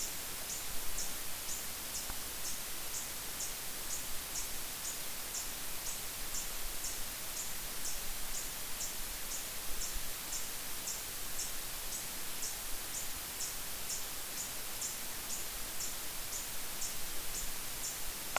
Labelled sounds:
Lesser Violetear (Colibri cyanotus)
- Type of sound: call
- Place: Provedencia Road, Costa Rica
- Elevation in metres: 3000
- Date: 2018-03-05 14:30